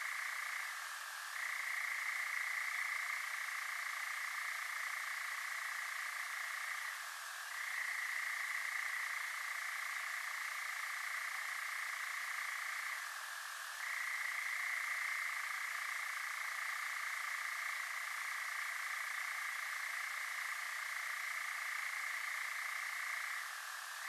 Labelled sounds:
European Nightjar (Caprimulgus europaeus)
- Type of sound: song